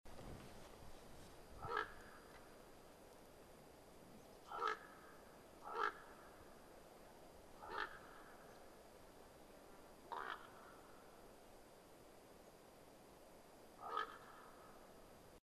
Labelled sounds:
Northern Raven (Corvus corax)
- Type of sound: call
- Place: Observatorio area, Sierra San Pedro Martir, Baja California, Mexico
- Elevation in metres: 2400
- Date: 2010-09-24
- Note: 3rd cut